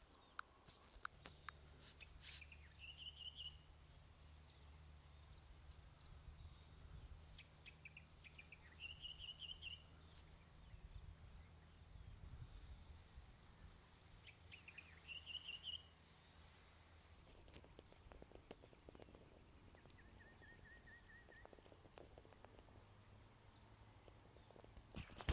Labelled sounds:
African Yellow Warbler (Iduna natalensis)
- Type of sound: call
- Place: Ebeneser dam area, Haernertsburg, Limpopo, South Africa
- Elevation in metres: 1300
- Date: 2017-10-18 14:00